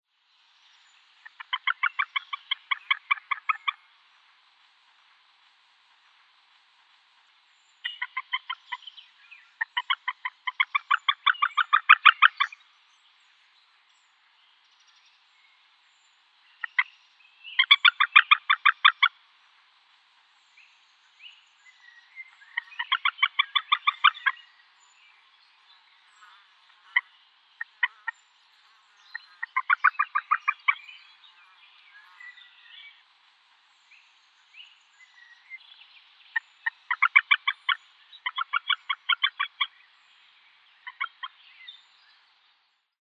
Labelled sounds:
White-tailed Eagle (Haliaeetus albicilla)
- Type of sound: alarm call, flight call
- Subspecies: albicilla
- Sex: female
- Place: Gmina Leoncin (near Leoncin), nowodworski, mazowieckie, Poland
- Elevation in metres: 70
- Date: 2016-06-09 14:00